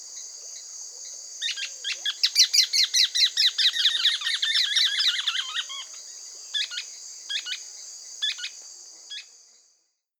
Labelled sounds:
Rusty-backed Spinetail (Cranioleuca vulpina)
- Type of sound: song
- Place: Reserva Natural Palmarí, Rio Javarí, AM, Brazil
- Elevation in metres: 80
- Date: 2018-08-30 17:00